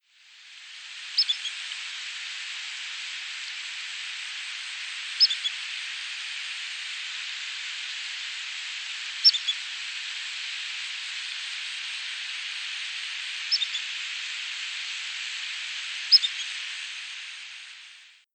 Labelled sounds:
Ibisbill (Ibidorhyncha struthersii)
- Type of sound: call
- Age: adult
- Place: Sangti Valley, Arunachal Pradesh, India
- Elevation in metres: 1500
- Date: 2010-12-12 15:00